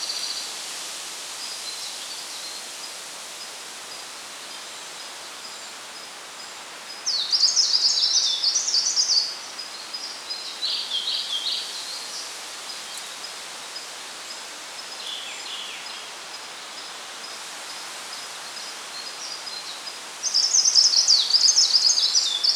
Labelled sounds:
Two-barred Warbler (Phylloscopus plumbeitarsus)
- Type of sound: song